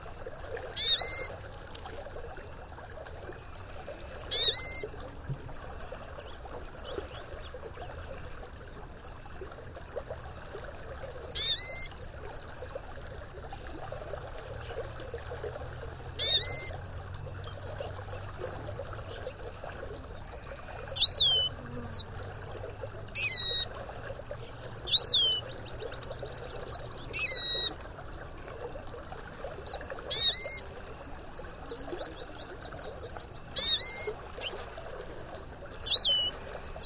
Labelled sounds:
Lesser Goldfinch (Spinus psaltria)
- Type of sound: call
- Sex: female
- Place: San Augustin Etla, camino al bosque, Mexico
- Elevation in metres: 1900
- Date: 2015-07-07 09:00
- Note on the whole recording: wildtronics. seen a green female kind bird calling